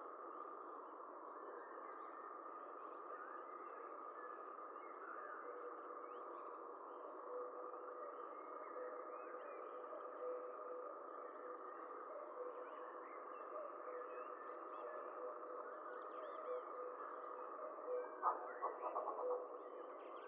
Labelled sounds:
Common Cuckoo (Cuculus canorus)